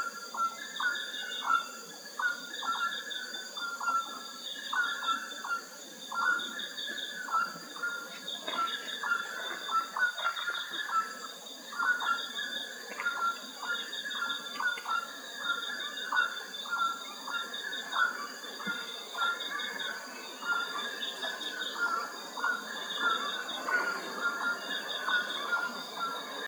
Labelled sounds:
Chestnut Wattle-eye (Platysteira castanea)
- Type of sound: call